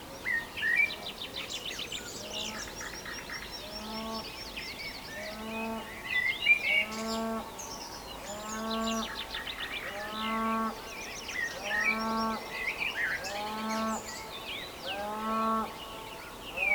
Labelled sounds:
Common Blackbird (Turdus merula)
- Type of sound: song